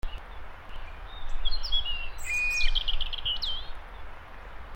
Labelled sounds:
Bonelli's Eagle (Aquila fasciata)
- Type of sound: flight call
- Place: arroyo bejarano, córdoba, andalucía, Spain
- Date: 2017-02-28
- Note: Hábitat consistente en bosque mediterráneo de sierra abrupta pero cerca del cauce del río hay también bosque de tipo humbrófilo y de galería (éste último mayormente constituído por olmos que murieron a causa de la grafiosis)